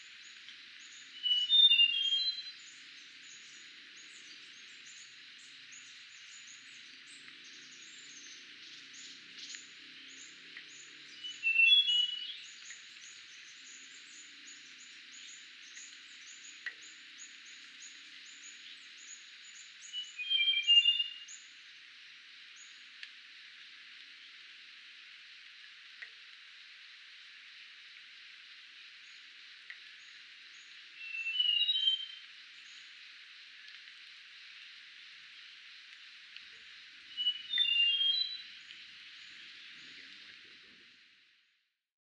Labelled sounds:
White-tailed Robin (Myiomela leucura)
- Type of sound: song